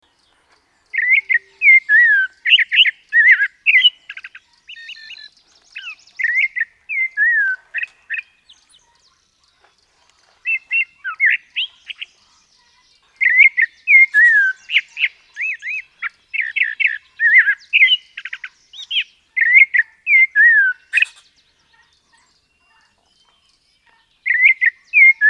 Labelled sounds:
Clay-colored Thrush (Turdus grayi)
- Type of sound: song
- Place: Cerro Lucero, San Luis Potosí, Mexico
- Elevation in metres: 2100
- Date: 2016-06-07 08:00
- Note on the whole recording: songs from a bird perched hidden high in a tall tangle in a small garden, near a large pasture and tall pine-oak forest